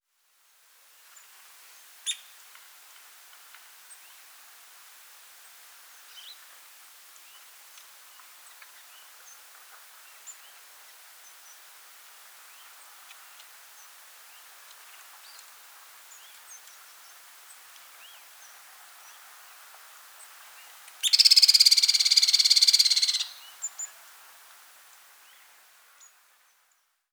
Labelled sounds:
Striped Woodpecker (Veniliornis lignarius)
- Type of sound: call, song
- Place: Laguna de Icalma, Chile
- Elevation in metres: 1200
- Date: 2024-03-03 09:30